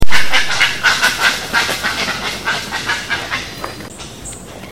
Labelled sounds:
Yellow-crowned Night Heron (Nyctanassa violacea)
- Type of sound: alarm call
- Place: Comandatuba Island, Una, Bahia, Brazil
- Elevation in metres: 0
- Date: 2011-10-16 09:00